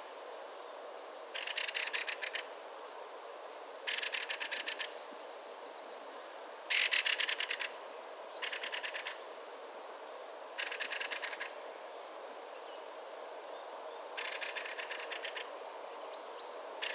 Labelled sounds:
Mistle Thrush (Turdus viscivorus)
- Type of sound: alarm call